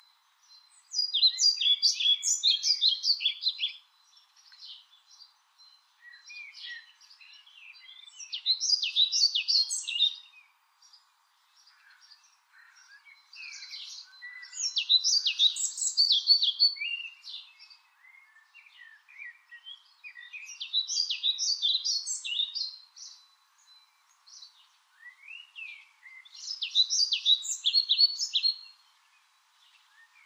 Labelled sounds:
European Pied Flycatcher (Ficedula hypoleuca)
- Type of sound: song
- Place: Landkreis Dahme-Spreewald (near Königs Wusterhausen), Brandenburg, Germany
- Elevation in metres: 40
- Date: 2022-05-14 05:43